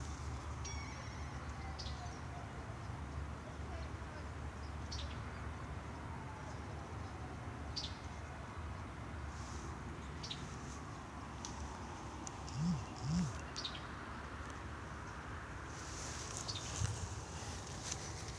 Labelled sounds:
Summer Tanager (Piranga rubra)
- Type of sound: call
- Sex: female
- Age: adult
- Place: Xochimilco (near Mexico City), Mexico City, Mexico
- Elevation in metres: 2200
- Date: 2022-11-06 10:00